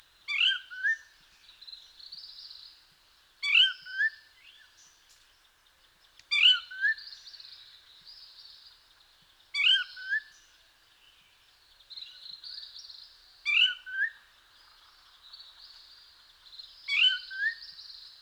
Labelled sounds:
Clay-colored Thrush (Turdus grayi)
- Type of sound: alarm call
- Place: MEX, Oax, oaxaca Jardin Botanico, Mexico
- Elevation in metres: 1600
- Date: 2020-12-27 06:30
- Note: wildtronics mono amplified Tascam Dr05 seen in bad light, and check after in XC for similar calls between Rufous-backed and Clay. Clay match much better